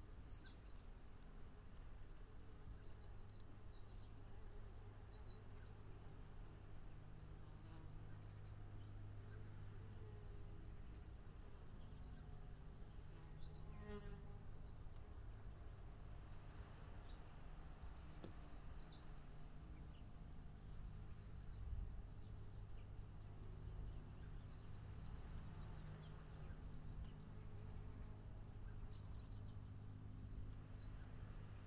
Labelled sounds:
Eurasian Wren (Troglodytes troglodytes)
- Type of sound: subsong